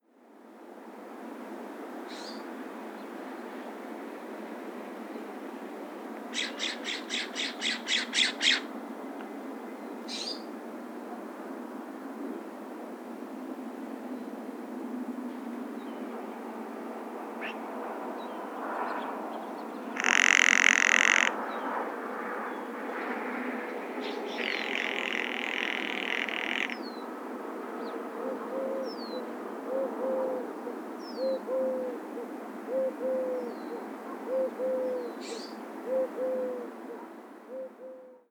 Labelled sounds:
California Scrub Jay (Aphelocoma californica)
- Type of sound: and rattle, call, screech series, zreek
- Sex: female, uncertain
- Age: adult
- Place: Templeton, San Luis Obispo County, California, United States
- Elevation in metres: 260
- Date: 2022-07-27 8:15
- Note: Two nice loud "rattles" start at 0:19.9 (per Peterson's: "All year, by female, often while bobbing body, bill vertical. Usually in response to mate's Screech or Zreek Series, often overlapping it." . Microphone set up on roof through window ceiling vent, left to record remotely. (Sennheiser ME66 shotgun mic, Marantz PMD 661)